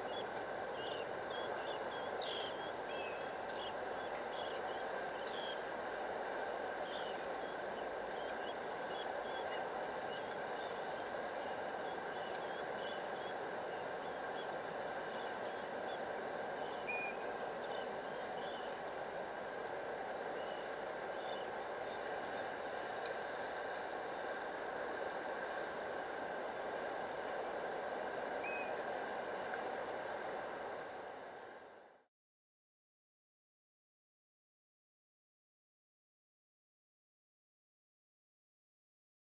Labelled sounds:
Grey Plover (Pluvialis squatarola)
- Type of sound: nocturnal flight call
- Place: Landsort, Nynäshamn Municipality, Stockholms län, Sweden
- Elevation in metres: 10
- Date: 2021-08-14 02:00